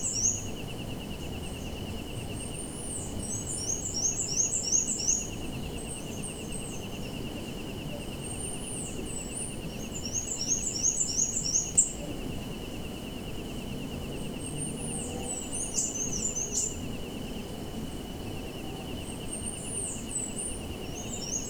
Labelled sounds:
Black-and-white Warbler (Mniotilta varia)
- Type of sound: song